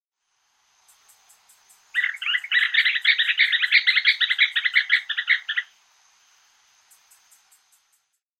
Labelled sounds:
Yellow Tyrannulet (Capsiempis flaveola)
- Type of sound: duet, song
- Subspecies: flaveola
- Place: Yacutinga Lodge, Andresito, Misiones, Argentina
- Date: 2003-03-18